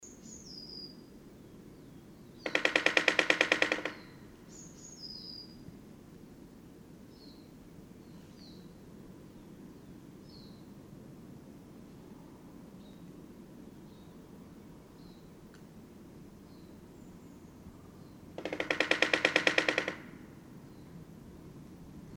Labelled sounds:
Eurasian Three-toed Woodpecker (Picoides tridactylus)
- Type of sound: drumming
- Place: Velskola, Espoo, Helsinki, Uusimaa, Finland
- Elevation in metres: 80
- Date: 2015-03-14 07:00
- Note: Male drumming against old, dry pine tree in a high place on a top of a small hill